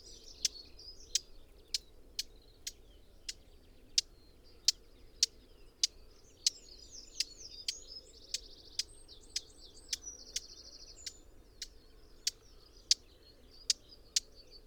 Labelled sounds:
Lesser Whitethroat (Curruca curruca)
- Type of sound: call